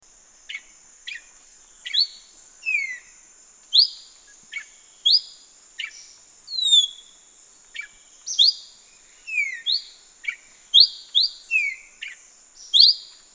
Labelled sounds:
Epaulet Oriole (Icterus cayanensis)
- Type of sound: song
- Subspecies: chrysocephalus
- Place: Miazi, Zamora-Chinchipe, Ecuador
- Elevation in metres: 950
- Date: 2011-08-14 17:00